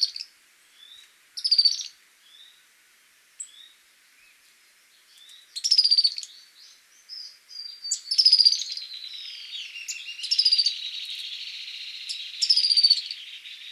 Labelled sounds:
Marcapata Spinetail (Cranioleuca marcapatae)
- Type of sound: song